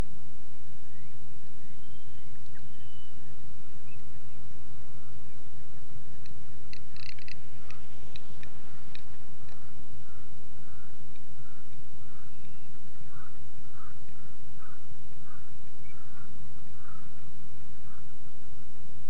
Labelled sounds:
Garganey (Spatula querquedula)
- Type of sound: nocturnal flight call
- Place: Tacumshane, Wexford, County Wexford, Ireland
- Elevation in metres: 0
- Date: 2022-04-01 05:00